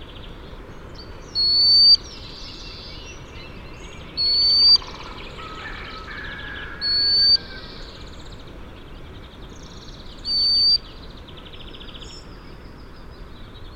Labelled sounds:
Common Sandpiper (Actitis hypoleucos)